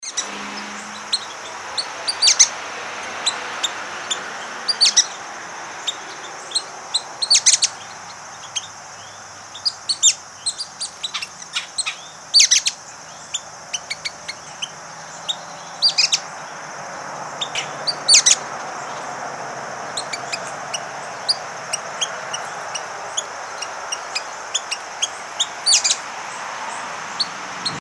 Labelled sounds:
Brown-headed Nuthatch (Sitta pusilla)
- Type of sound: call, song
- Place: Cove Park, Knoxville, Tenneessee, United States
- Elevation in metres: 240
- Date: 2012-10-17 11:30
- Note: Call from several birds foraging in pines. Some car noise from the road behind me. I used the plackback of the previous recording but it seemed to make little difference, one bird came in to inspect the sound but seemed more intent on the pine cones that were close to me rather than the sound. The two other birds here didn't respond to the sound